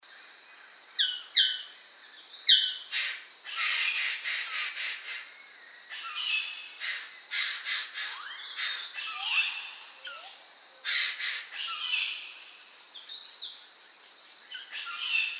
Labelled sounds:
Magnificent Bird-of-paradise (Diphyllodes magnificus)
- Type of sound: call, song
- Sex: female, male
- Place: above Mupi Gunung, Kabupaten Manokwari, Papua Barat, Indonesia
- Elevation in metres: 1700
- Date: 2018-11-26 07:09
- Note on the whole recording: Single male at display ground with up to seven females. Same birds as in xc445141